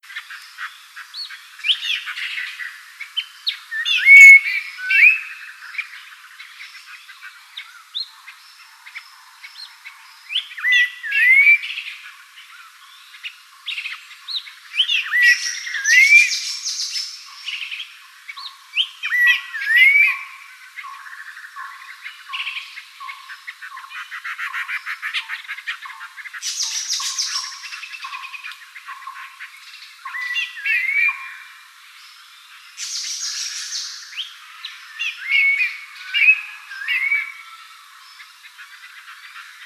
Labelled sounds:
Tanzanian Illadopsis (Illadopsis distans)
- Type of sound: song
- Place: Amani_East_Usambara_Tanzania, Tanzania
- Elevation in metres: 918
- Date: 2022-05-25 07:33
- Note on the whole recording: Same as XC731585. Seven birds!